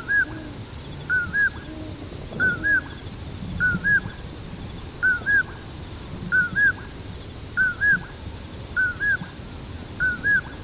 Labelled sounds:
Common Poorwill (Phalaenoptilus nuttallii)
- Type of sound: song